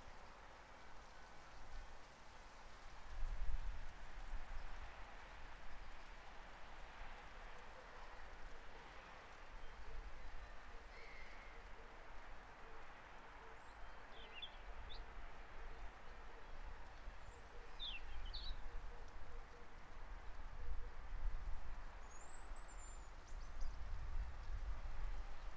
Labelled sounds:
European Robin (Erithacus rubecula)
- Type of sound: song